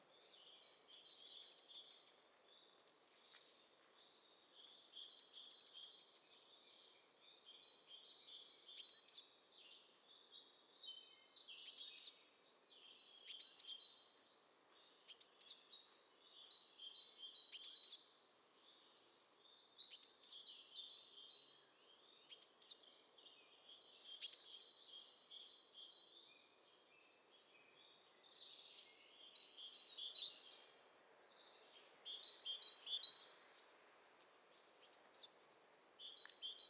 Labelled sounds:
Eurasian Blue Tit (Cyanistes caeruleus)
- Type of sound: "tsiu-siu-siu", call, song
- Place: Ville-d'Avray, Hauts-de-Seine, Île-de-France, France
- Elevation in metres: 130
- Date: 2020-03-21 06:30